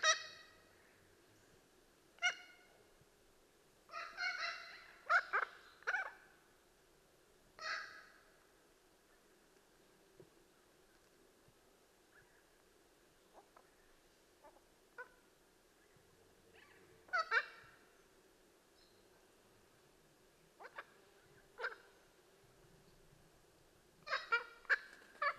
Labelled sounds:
Thick-billed Parrot (Rhynchopsitta pachyrhyncha)
- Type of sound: call